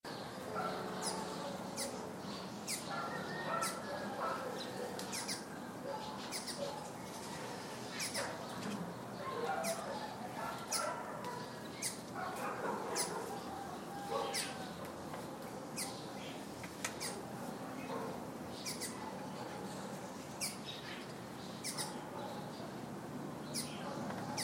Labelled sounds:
Bronzed Cowbird (Molothrus aeneus)
- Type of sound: begging call
- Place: Santa María Ahuacatitlán, Cuernavaca, Morelos, Mexico
- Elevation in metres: 2000
- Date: 2015-08-23 07:42